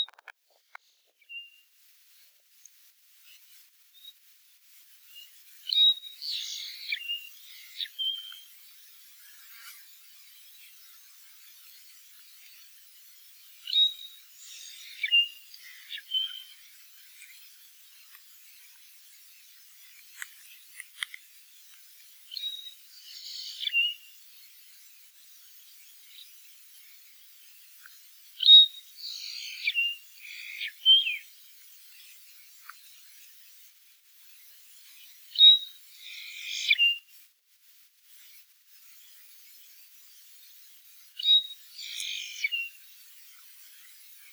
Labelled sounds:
Mourning Sierra Finch (Rhopospina fruticeti)
- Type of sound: call